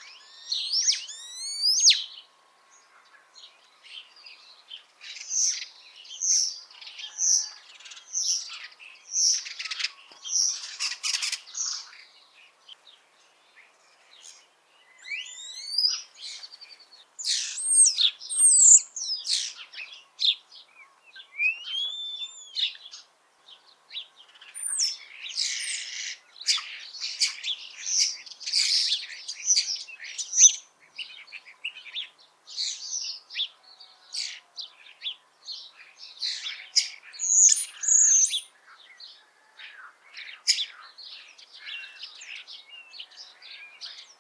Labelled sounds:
Common Starling (Sturnus vulgaris)